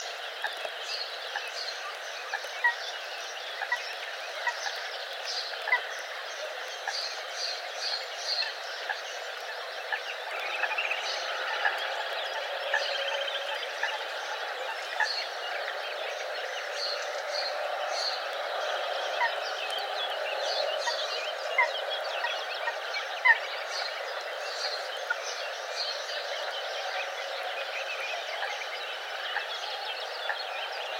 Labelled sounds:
Eurasian Coot (Fulica atra)
- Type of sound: call
- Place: Limni Agias, Chania, Crete, Greece
- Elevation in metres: 40
- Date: 2013-05-04 04:30
- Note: Telinga Pro-X